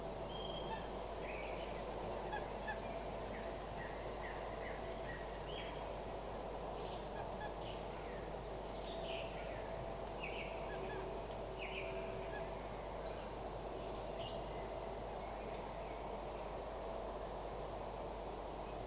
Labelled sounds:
Eurasian Coot (Fulica atra)
- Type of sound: nocturnal flight call
- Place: Põlde (near Kaasiku), Saue Parish, Harju maakond, Estonia
- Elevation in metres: 40
- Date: 2021-04-07 21:00